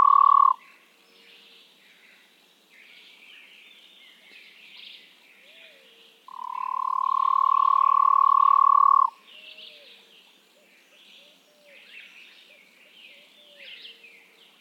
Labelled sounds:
White-breasted Tapaculo (Eleoscytalopus indigoticus)
- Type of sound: song